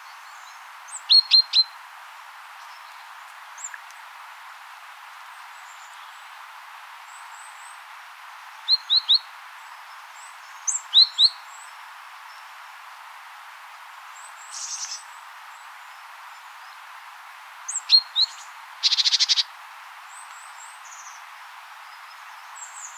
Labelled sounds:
Great Tit (Parus major)
- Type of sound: call